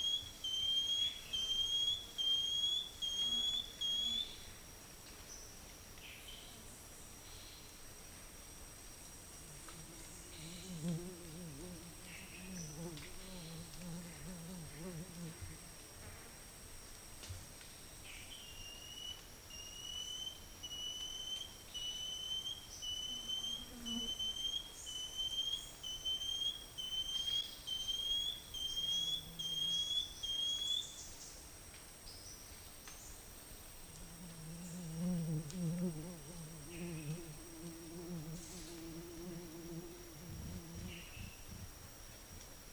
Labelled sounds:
Banded Antbird (Dichrozona cincta)